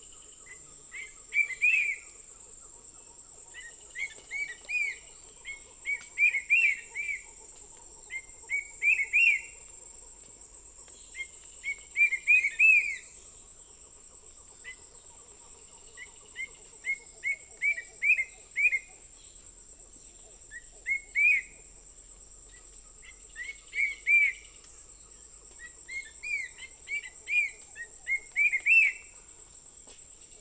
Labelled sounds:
Bright-rumped Attila (Attila spadiceus)
- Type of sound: song
- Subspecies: uropygiatus
- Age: adult
- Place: Itacaré, Bahia, Brazil
- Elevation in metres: 110
- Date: 2023-01-21 05:57